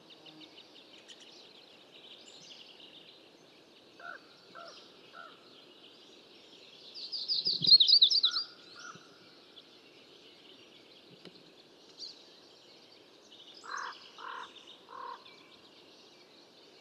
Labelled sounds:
Northern Raven (Corvus corax)
- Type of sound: call